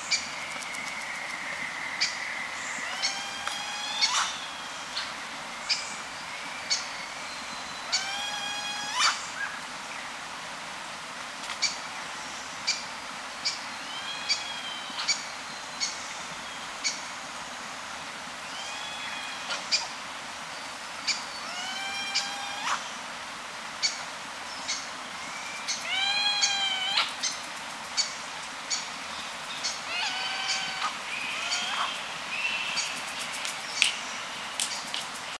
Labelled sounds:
White-throated Woodcreeper (Xiphocolaptes albicollis)
- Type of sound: call